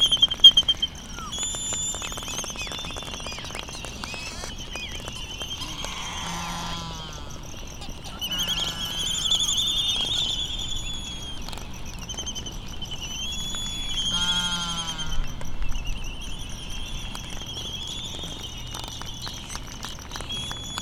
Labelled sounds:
Laysan Albatross (Phoebastria immutabilis)